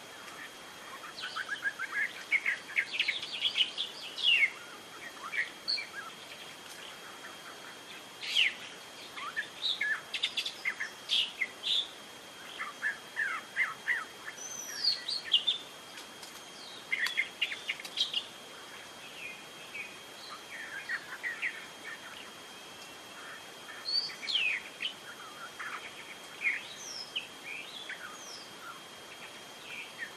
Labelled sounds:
Long-tailed Mockingbird (Mimus longicaudatus)